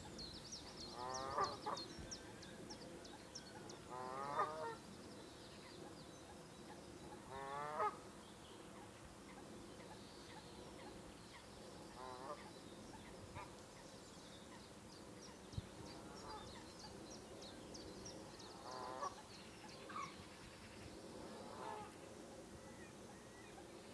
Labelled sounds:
Canada Goose (Branta canadensis)
- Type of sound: call